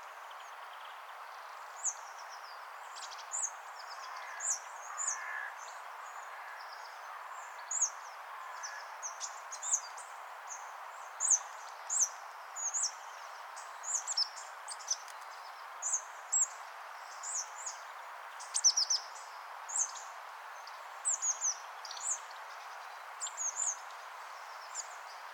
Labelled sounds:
Hawfinch (Coccothraustes coccothraustes)